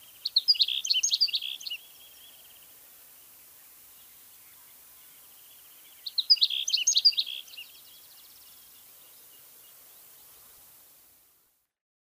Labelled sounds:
Bell's Sparrow (Artemisiospiza belli)